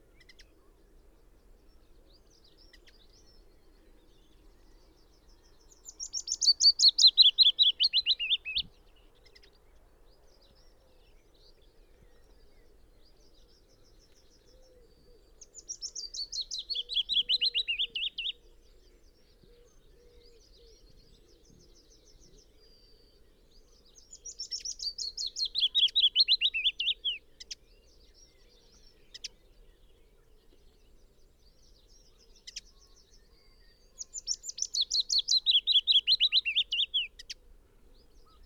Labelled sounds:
Willow Warbler (Phylloscopus trochilus)
- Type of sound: song